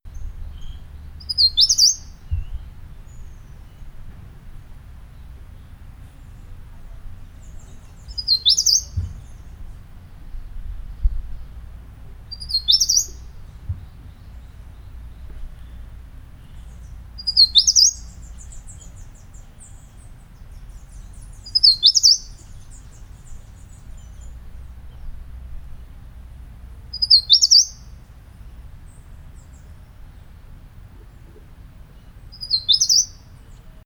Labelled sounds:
Isthmian Wren (Cantorchilus elutus)
- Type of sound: song
- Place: El Valle de Antón, Coclé Province, Panama
- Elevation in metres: 600
- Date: 2017-09-25 10:57
- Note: The "shrill" song